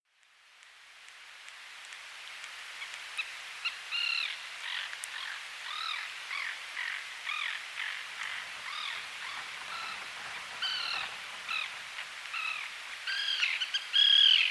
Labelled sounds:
Common Tern (Sterna hirundo)
- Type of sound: flight call
- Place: Vimpasaari, Hamina, Kymenlaakso, Finland
- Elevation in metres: 0
- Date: 2020-07-03 22:45